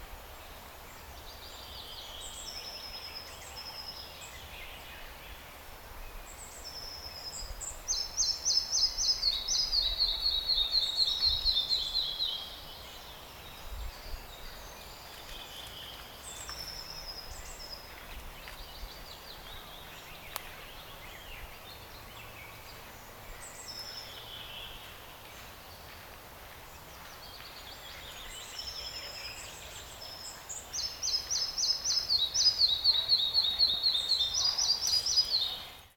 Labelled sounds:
Red-breasted Flycatcher (Ficedula parva)
- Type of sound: song